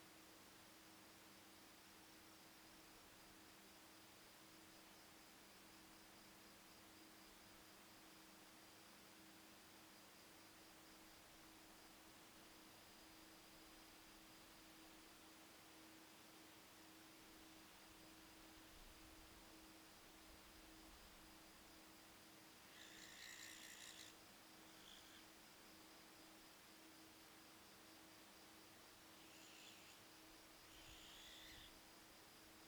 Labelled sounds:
Western Barn Owl (Tyto alba)
- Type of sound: call